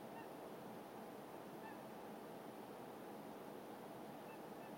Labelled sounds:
Eurasian Coot (Fulica atra)
- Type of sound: nocturnal flight call
- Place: Reims, Marne, Grand Est, France
- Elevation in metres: 100
- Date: 2020-04-03 02:00